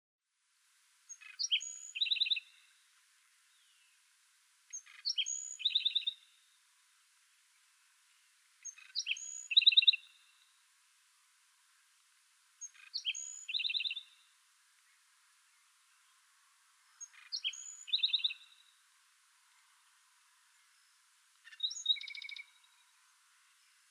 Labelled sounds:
Black-throated Sparrow (Amphispiza bilineata)
- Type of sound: song
- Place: Borrego Sink, Borrego Springs, San Diego County, California, United States
- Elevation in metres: 140
- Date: 2013-03-21 07:38